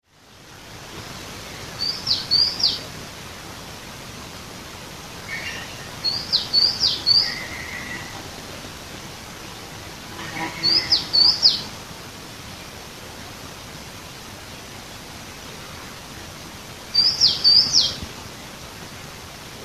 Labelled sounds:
Coal Tit (Periparus ater)
- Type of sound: song
- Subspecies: ater
- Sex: male
- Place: Borovata gora, Strelcha, Pazardzhik Province, Bulgaria
- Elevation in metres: 480
- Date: 2015-09-12 16:02